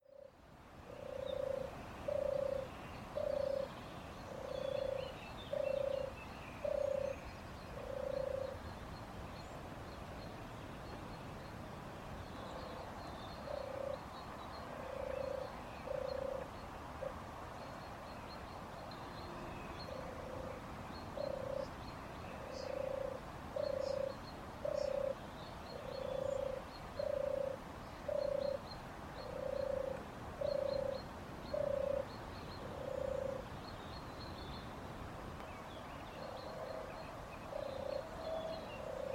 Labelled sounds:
European Turtle Dove (Streptopelia turtur)
- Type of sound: call
- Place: Estuário do Âncora, Caminha, Viana do Castelo, Portugal
- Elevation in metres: 0
- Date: 2021-07-03 10:54